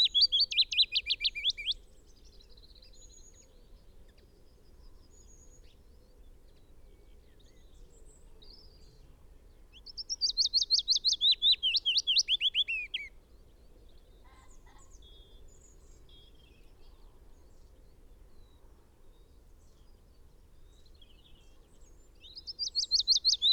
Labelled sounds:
Willow Warbler (Phylloscopus trochilus)
- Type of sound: song